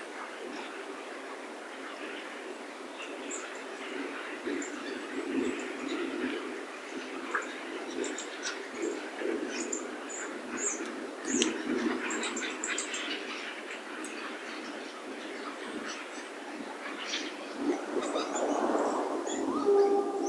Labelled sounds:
Fieldfare (Turdus pilaris)
- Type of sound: call